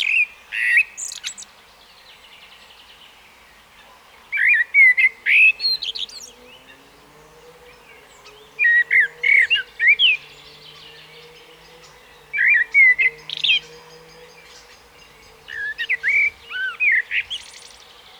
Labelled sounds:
Common Blackbird (Turdus merula)
- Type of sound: song